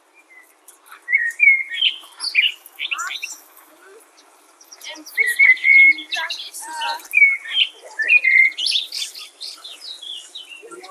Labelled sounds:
Common Blackbird (Turdus merula)
- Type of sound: song